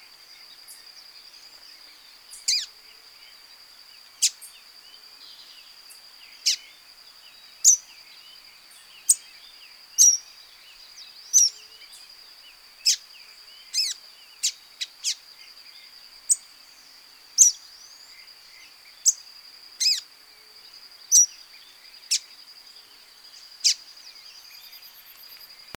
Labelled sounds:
Plumbeous Seedeater (Sporophila plumbea)
- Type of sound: call